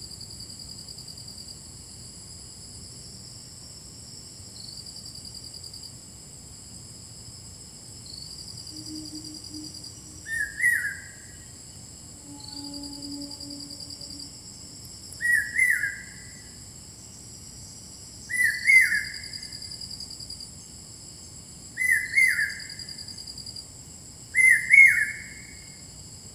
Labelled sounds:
Common Hawk-Cuckoo (Hierococcyx varius)
- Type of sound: call